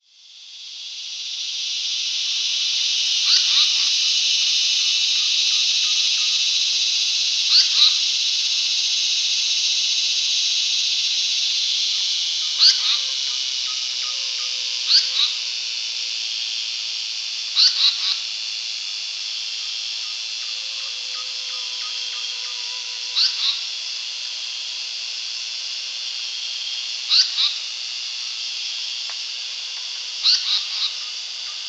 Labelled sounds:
Tenggara Paradise Flycatcher (Terpsiphone floris)
- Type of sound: call
- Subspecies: sumbaensis
- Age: adult
- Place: Katikutana Selatan, Kabupaten Sumba Tengah, Nusa Tenggara Timur, Indonesia
- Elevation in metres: 440
- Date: 2016-04-19 09:00